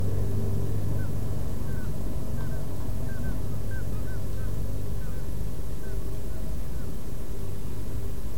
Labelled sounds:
Common Scoter (Melanitta nigra)
- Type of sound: flight call, nocturnal flight call
- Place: Great Britain (near Hunmanby), North Yorkshire, England, United Kingdom
- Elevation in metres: 60
- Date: 2020-03-24 23:42